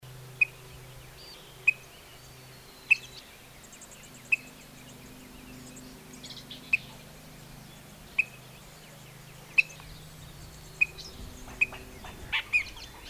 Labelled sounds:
Ash-throated Flycatcher (Myiarchus cinerascens)
- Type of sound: call
- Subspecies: cinerascens
- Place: Kerr Wildlife Management Area, Kerr County, Texas, United States
- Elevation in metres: 650
- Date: 2013-06-27 08:00